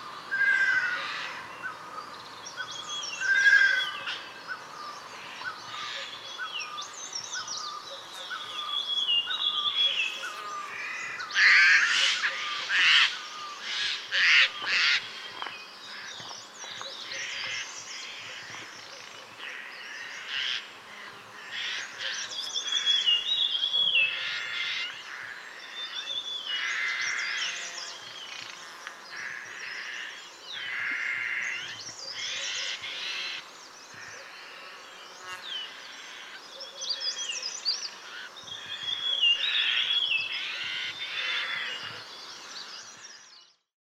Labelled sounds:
Black-headed Jay (Garrulus lanceolatus)
- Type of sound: call
- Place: NW of Pangot, Uttarakhand, India
- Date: 2019-04-12 10:00